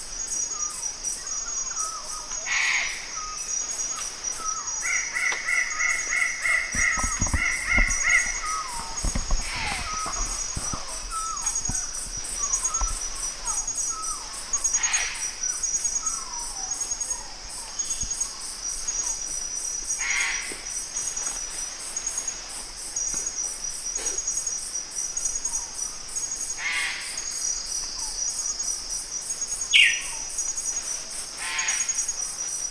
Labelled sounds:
Eclectus Parrot (Eclectus roratus)